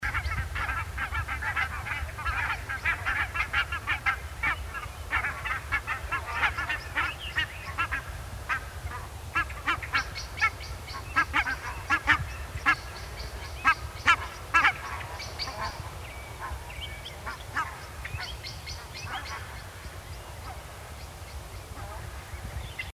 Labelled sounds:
Barnacle Goose (Branta leucopsis)
- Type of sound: flight call
- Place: Hallands Väderö, Sweden
- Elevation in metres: 10
- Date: 2011-05-03 21:00